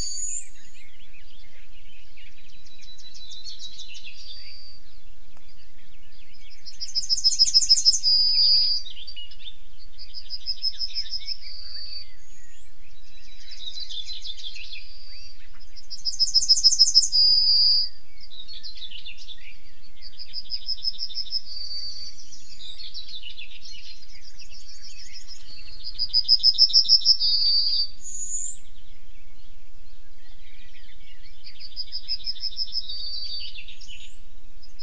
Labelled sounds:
Yellowhammer (Emberiza citrinella)
- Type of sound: song